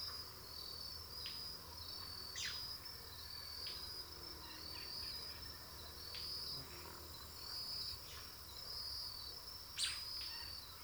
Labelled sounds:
White-bearded Manakin (Manacus manacus)